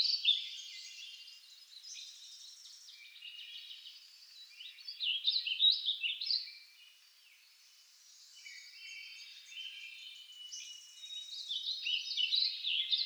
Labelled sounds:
Warbling Vireo (Vireo gilvus)
- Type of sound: song